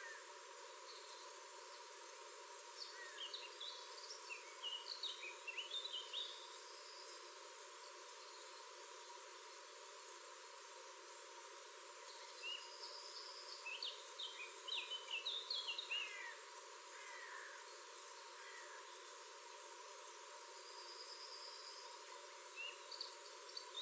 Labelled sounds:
Eurasian Blackcap (Sylvia atricapilla)
- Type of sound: song